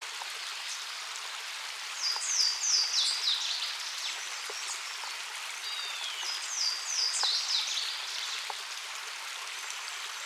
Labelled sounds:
Louisiana Waterthrush (Parkesia motacilla)
- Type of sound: song
- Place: Upper Twin Creek Rd, Scioto County, Ohio, United States
- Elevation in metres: 280
- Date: 2018-05-06 12:40